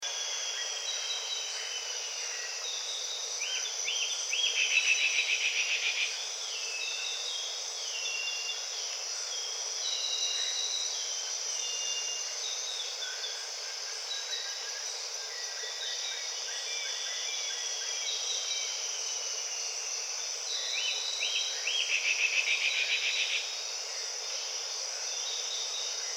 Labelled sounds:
Pearly Antshrike (Megastictus margaritatus)
- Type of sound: song
- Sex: male
- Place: Machadinho d'Oeste, Rondônia, Brazil
- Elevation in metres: 120
- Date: 2014-01-27 10:30